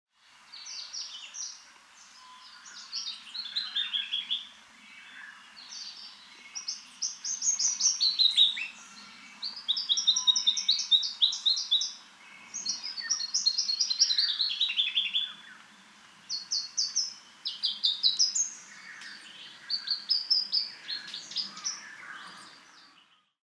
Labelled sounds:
Brown Woodland Warbler (Phylloscopus umbrovirens)
- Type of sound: song
- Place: Harenna Forest, Ethiopia
- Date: 2015-12-12 8:00